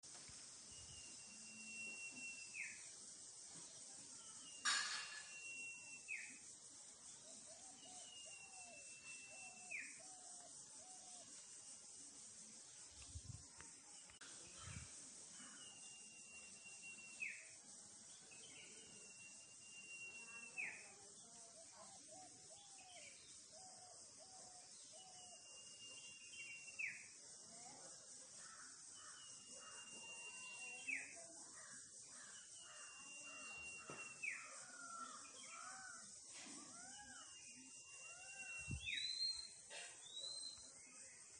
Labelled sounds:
Common Iora (Aegithina tiphia)
- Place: Mundathikode, Thrissur, Kerala, India
- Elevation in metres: 30
- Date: 2021-05-02 11:30